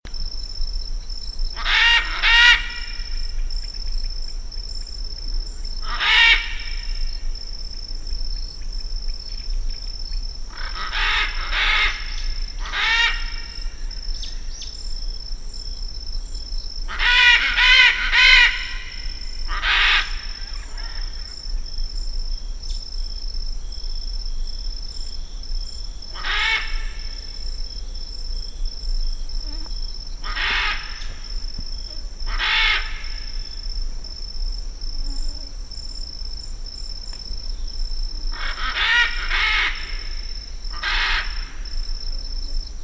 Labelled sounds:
Military Macaw (Ara militaris)
- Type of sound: call
- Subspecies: bolivianus
- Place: Cordillera, Departamento de Santa Cruz, Bolivia
- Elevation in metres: 600
- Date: 2017-03-25 18:00